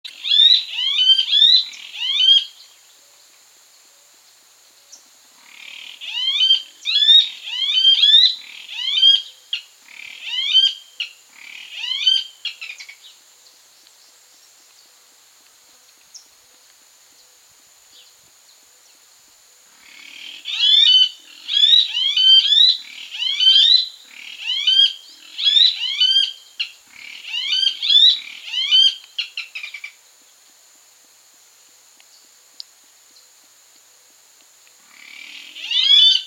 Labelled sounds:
Blackish Rail (Pardirallus nigricans)
- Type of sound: call
- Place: Belo Oriente, Minas Gerais, Brazil
- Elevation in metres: 260
- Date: 2014-01-17 10:00